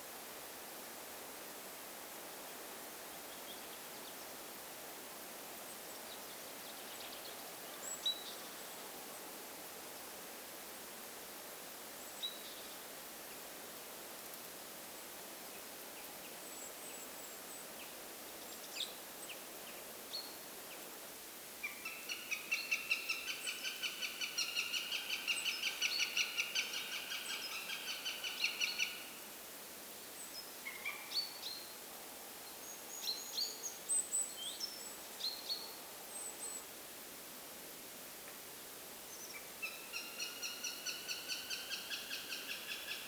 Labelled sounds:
Northern Goshawk (Accipiter gentilis)
- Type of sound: song